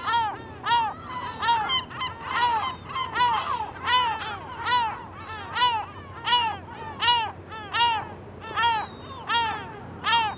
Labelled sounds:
Yellow-legged Gull (Larus michahellis)
- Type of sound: call